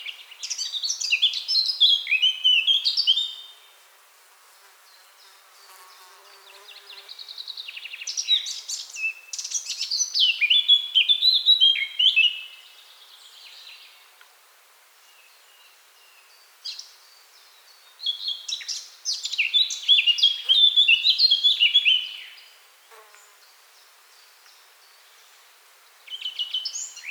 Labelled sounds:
Eurasian Blackcap (Sylvia atricapilla)
- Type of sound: song